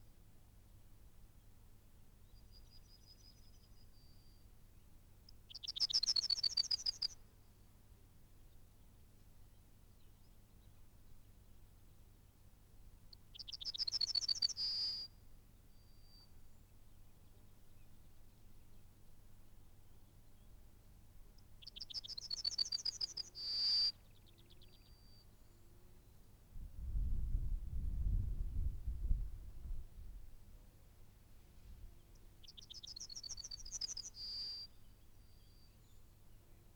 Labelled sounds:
Corn Bunting (Emberiza calandra)